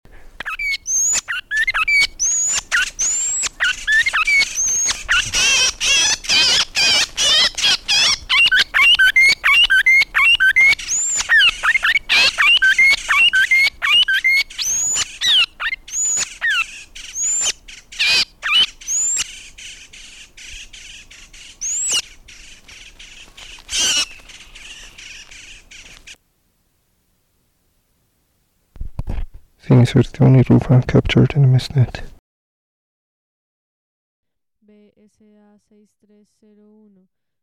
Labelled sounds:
Rufous Wren (Cinnycerthia unirufa)
- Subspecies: unirufa
- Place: Cerros Orientales-Quebrada La Vieja, Colombia
- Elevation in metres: 2900
- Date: 2000-05-16